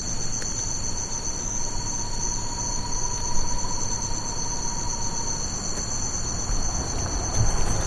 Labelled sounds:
Buff-fronted Owl (Aegolius harrisii)
- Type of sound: song
- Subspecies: harrisii
- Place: Reserva Jorupe, near entrance, Macara, Loja, Ecuador
- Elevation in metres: 550
- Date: 2020-02-07 19:31